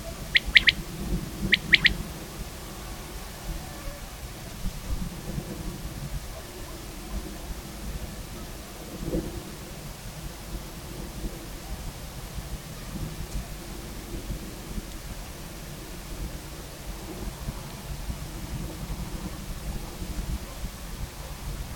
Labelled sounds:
Common Quail (Coturnix coturnix)